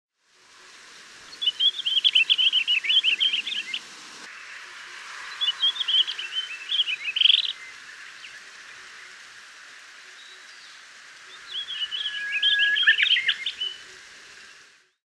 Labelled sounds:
Pine Grosbeak (Pinicola enucleator)
- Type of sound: song
- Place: Rausu pass, Hokkaido, Japan
- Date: 2015-06-04 7:30